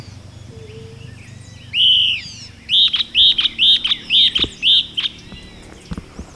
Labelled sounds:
Yellow-bellied Elaenia (Elaenia flavogaster)
- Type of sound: song
- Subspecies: semipagana
- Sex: female, male
- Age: adult
- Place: Cajamarca: Jaen-San Ignacio road, Peru
- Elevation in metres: 1300
- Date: 2022-11-18 06:30